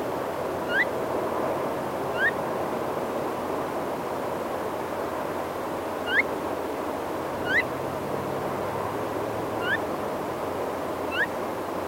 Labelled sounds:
Phainopepla (Phainopepla nitens)
- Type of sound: call